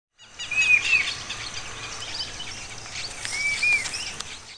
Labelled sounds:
Yellow-crowned Tyrannulet (Tyrannulus elatus)
- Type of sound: call
- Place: Paso La Torre, Yumbo, Valle del Cauca, Colombia
- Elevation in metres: 950
- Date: 2020-11-27 10:30